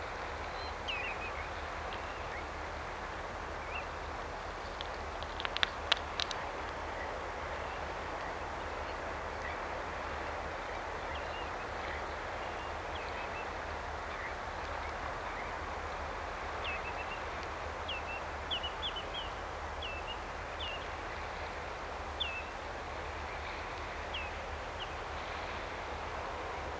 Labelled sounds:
Common Redshank (Tringa totanus)
- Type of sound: nocturnal flight call
- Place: Île-de-Sein, Finistère, Bretagne, France
- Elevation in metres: 0
- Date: 2020-09-02 02:00